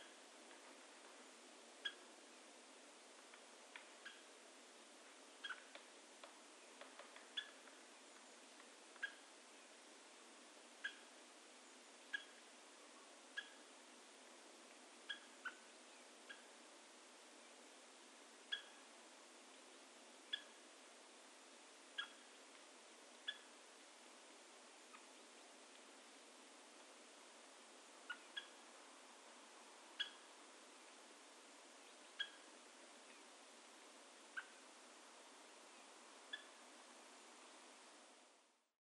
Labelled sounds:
White-backed Woodpecker (Dendrocopos leucotos)
- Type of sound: call